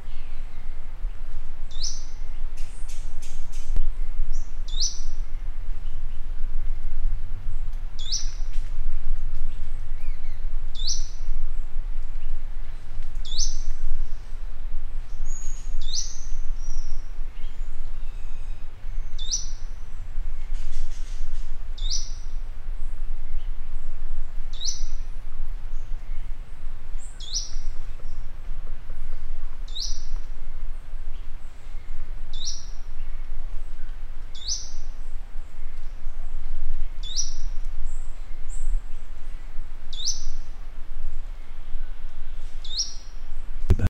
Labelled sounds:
Plain Xenops (Xenops minutus)
- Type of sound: call